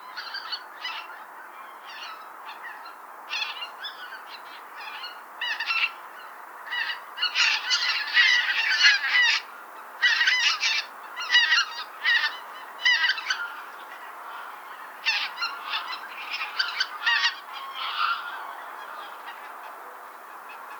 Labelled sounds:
Greater White-fronted Goose (Anser albifrons)
- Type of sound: flight call